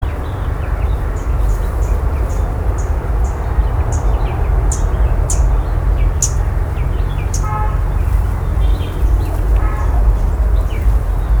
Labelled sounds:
Nilgiri Flowerpecker (Dicaeum concolor)
- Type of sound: flight call
- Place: Bardez (near Calangute), North Goa, Goa, India
- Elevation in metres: 10
- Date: 2014-11-16 11:30